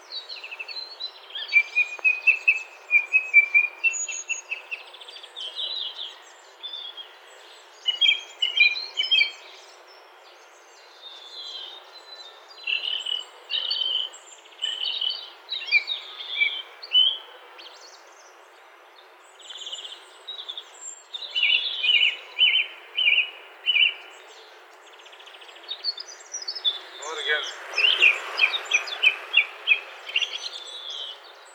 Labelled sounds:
Song Thrush (Turdus philomelos)
- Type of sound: song